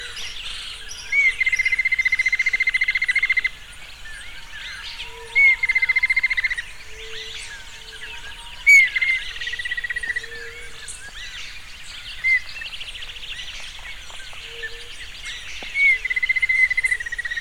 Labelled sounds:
Northern White-fringed Antwren (Formicivora intermedia)
- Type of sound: call?
- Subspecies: intermedia
- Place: Canoabo area, Carabobo, Venezuela
- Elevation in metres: 200
- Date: 1997-03-16 10:00
- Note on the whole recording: ID certainty 100%. (Archiv. tape 56 side A track 34 seq. A)